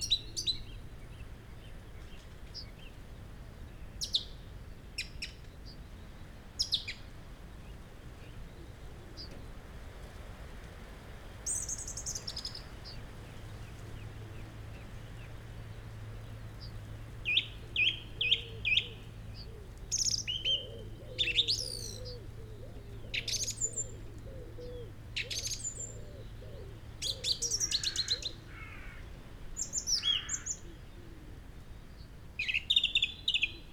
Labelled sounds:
Song Thrush (Turdus philomelos)
- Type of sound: song